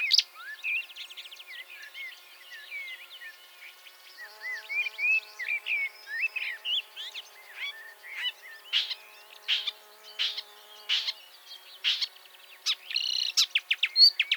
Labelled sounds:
Marsh Warbler (Acrocephalus palustris)